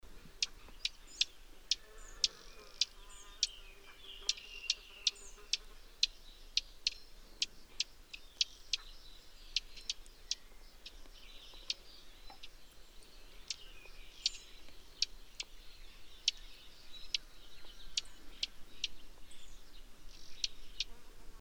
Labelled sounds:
Dusky Warbler (Phylloscopus fuscatus)
- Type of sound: call
- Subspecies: fuscatus
- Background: Hawfinch (Coccothraustes coccothraustes)
- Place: Erdenesant, Mongolia
- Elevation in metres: 1430
- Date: 2013-05-23 08:06